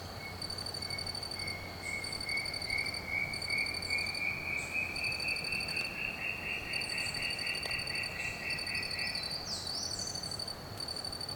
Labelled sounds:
Brown Tinamou (Crypturellus obsoletus)
- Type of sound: song
- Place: PP Urugua-i, Misiones, Argentina
- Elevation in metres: 320
- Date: 2019-04-02 07:30